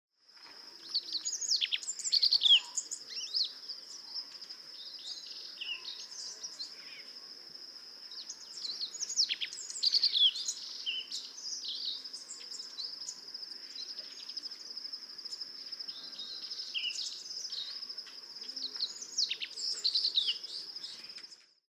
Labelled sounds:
Streaky Seedeater (Crithagra striolata)
- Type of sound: song
- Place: Debre Libanos Monastery, Ethiopia
- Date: 2015-11-30 16:30